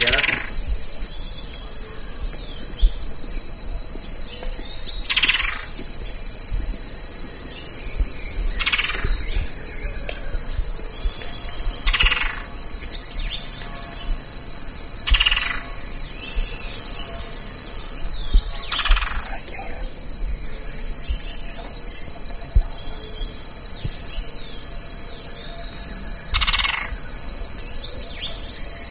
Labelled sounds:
Slaty Spinetail (Synallaxis brachyura)
- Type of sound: song